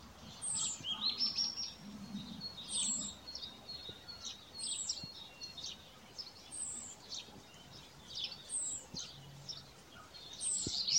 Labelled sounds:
Yellowhammer (Emberiza citrinella)
- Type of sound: call
- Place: Kupina, Općina Oprisavci, Brodsko-posavska županija, Croatia
- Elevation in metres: 80
- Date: 2021-04-16 09:00